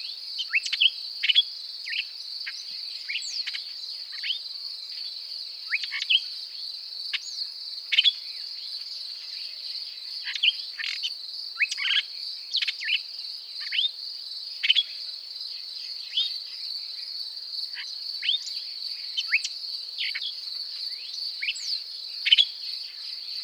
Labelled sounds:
Hooded Oriole (Icterus cucullatus)
- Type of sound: dawn song